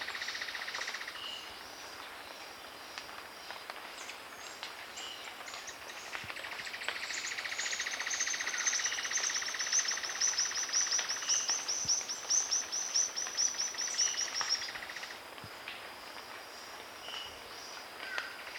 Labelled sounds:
Alagoas Foliage-gleaner (Philydor novaesi)